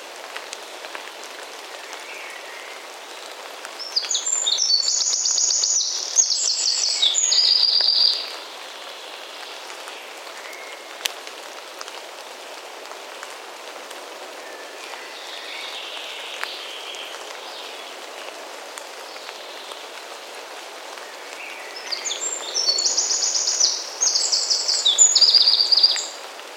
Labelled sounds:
Eurasian Wren (Troglodytes troglodytes)
- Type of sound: song